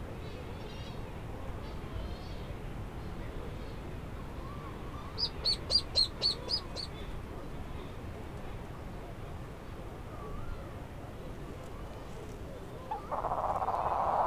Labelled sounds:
Black-winged Petrel (Pterodroma nigripennis)
- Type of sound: call